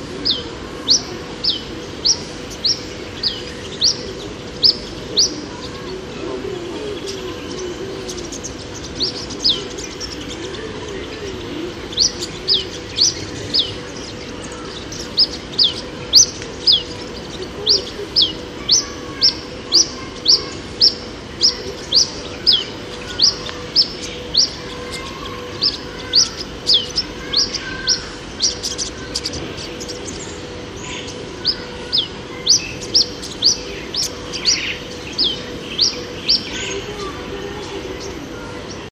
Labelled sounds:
Brown-throated Sunbird (Anthreptes malacensis)
- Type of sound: song